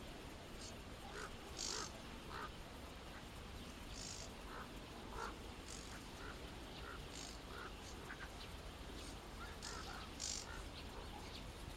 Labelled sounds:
Sedge Warbler (Acrocephalus schoenobaenus)
- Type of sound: call